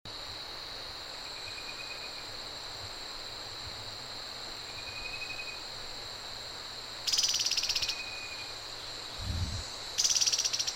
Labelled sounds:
Grey-bellied Antbird (Ammonastes pelzelni)
- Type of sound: call
- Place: PNN Chiribiquete, sararamano, Colombia
- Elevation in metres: 350
- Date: 2000-01-04